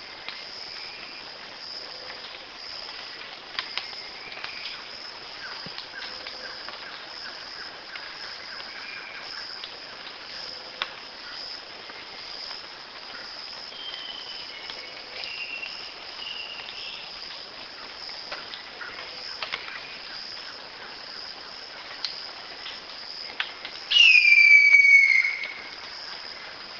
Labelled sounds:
Slate-colored Hawk (Buteogallus schistaceus)
- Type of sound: call